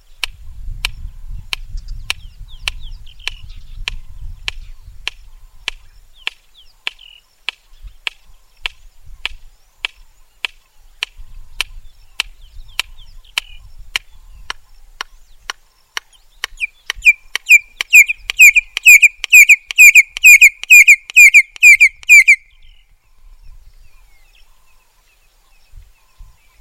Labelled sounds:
Red-crested Korhaan (Lophotis ruficrista)
- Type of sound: call